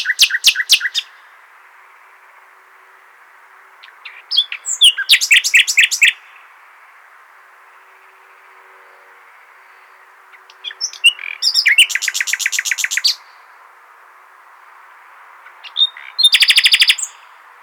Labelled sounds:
Common Nightingale (Luscinia megarhynchos)
- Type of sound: song